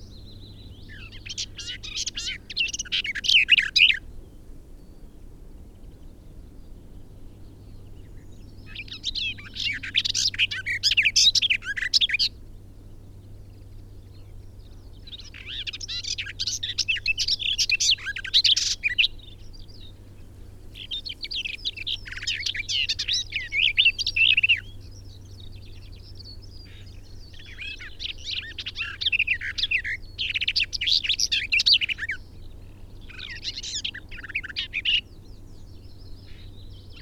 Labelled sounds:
Garden Warbler (Sylvia borin)
- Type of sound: song